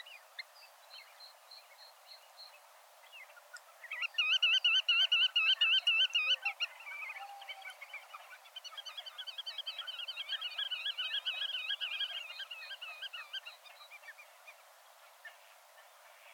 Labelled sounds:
Black-tailed Godwit (Limosa limosa)